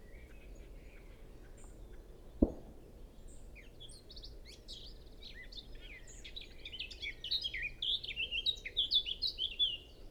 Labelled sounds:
Eurasian Blackcap (Sylvia atricapilla)
- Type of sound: song